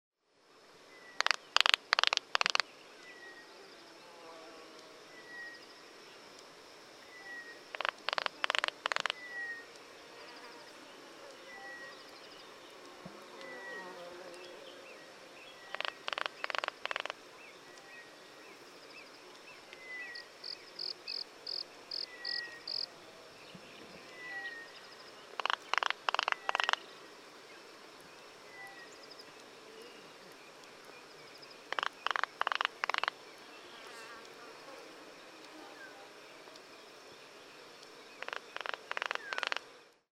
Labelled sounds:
Flappet Lark (Mirafra rufocinnamomea)
- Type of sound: display flight
- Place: Kawambwa area, Luapula province, Zambia
- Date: 2016-09-17 09:00